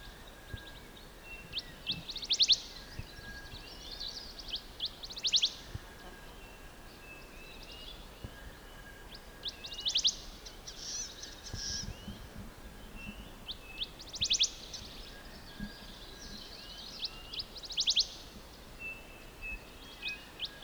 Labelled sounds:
Wailing Cisticola (Cisticola lais)
- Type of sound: call